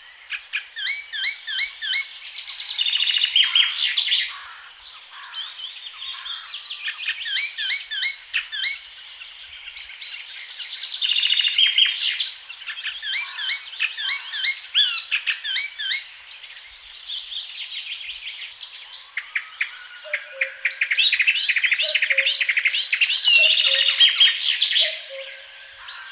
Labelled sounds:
Icterine Warbler (Hippolais icterina)
- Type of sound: song